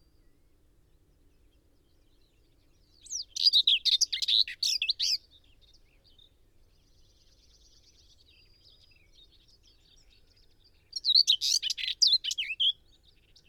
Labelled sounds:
Common Whitethroat (Curruca communis)
- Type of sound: song